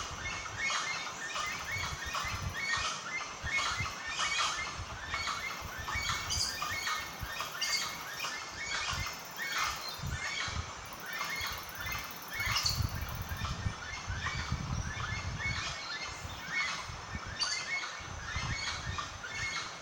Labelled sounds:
Grey-headed Chachalaca (Ortalis cinereiceps)
- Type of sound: alarm call